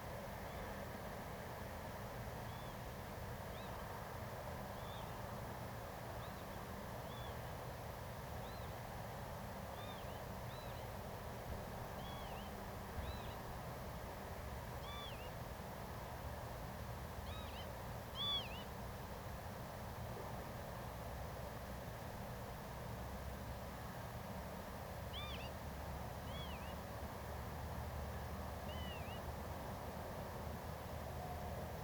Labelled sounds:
Northern Lapwing (Vanellus vanellus)
- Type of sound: nocturnal flight call
- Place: Marki, powiat wołomiński, mazowieckie, Poland
- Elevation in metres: 80
- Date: 2021-10-24 20:00